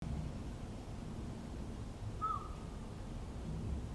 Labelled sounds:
Eurasian Bittern (Botaurus stellaris)
- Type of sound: nocturnal flight call
- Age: adult
- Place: Great Britain (near Highbridge), Somerset, England, United Kingdom
- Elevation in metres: 10
- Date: 2021-10-12 02:43